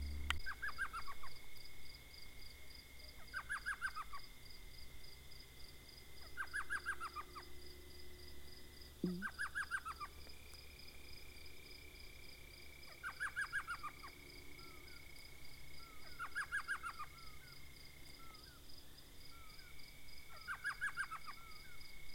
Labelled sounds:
Elf Owl (Micrathene whitneyi)
- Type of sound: song
- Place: Wickenburg, Yavapai County, Arizona, United States
- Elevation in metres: 800
- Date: 2020-04-25 20:00